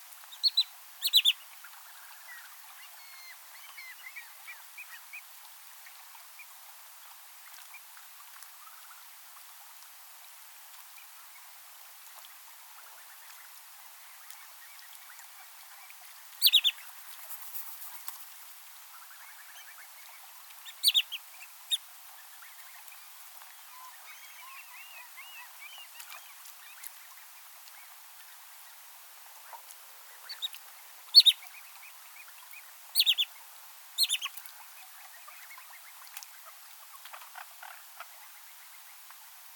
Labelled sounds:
Wood Sandpiper (Tringa glareola)
- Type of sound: call